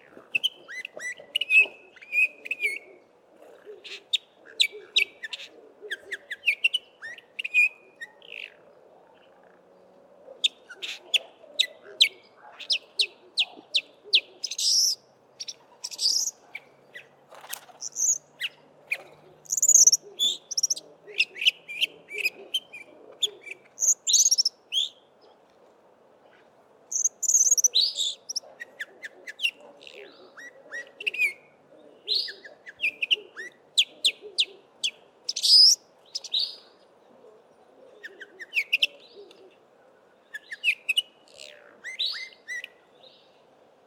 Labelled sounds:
Southern Fiscal (Lanius collaris)
- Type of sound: imitation, song
- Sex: male
- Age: adult
- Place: 12 Willeton Road (near Grahamstown), Western District, Eastern Cape, South Africa
- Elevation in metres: 600
- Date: 2021-04-11 10:30
- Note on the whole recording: Male bird mimicking mostly the Bokmakierie and then in the middle of the clip it mimics the Common Waxbill briefly. Seen singing from the top of a tree in a suburb in autumn